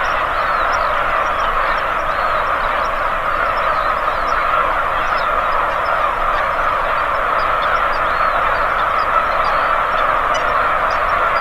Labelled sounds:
Armenian Gull (Larus armenicus)